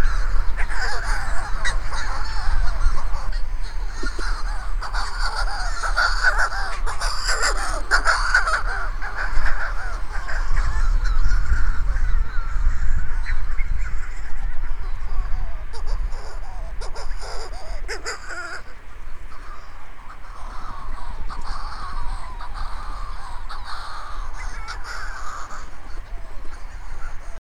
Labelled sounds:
Manx Shearwater (Puffinus puffinus)